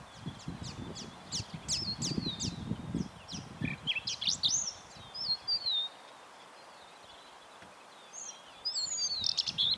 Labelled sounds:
Sabota Lark (Calendulauda sabota)
- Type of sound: call, song
- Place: City of Matlosana (near Klerksdorp), Southern DC, North West, South Africa
- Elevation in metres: 1400
- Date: 2021-12-31 06:30